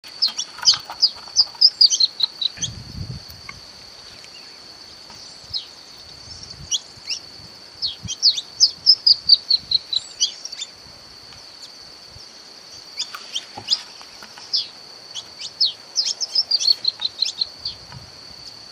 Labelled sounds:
Southern Yellowthroat (Geothlypis velata)
- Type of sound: song
- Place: Jaquirana, Rio Grande do Sul, Brazil
- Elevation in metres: 800
- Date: 2018-03-06 08:03